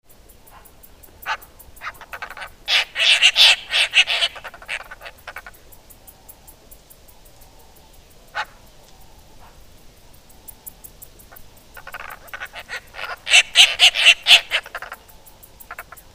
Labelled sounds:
Lilac-breasted Roller (Coracias caudatus)
- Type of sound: call
- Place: South Luangwa National Park Kapamba, Zambia
- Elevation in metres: 510
- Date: 2006-09-13 15:15